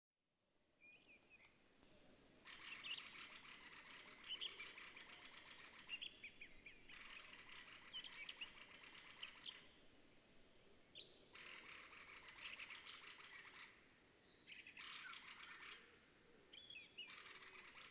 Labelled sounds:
Mistle Thrush (Turdus viscivorus)
- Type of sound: alarm call
- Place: Tivedens National Park, Västergötland, Sweden
- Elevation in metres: 170
- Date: 2015-04-11 04:16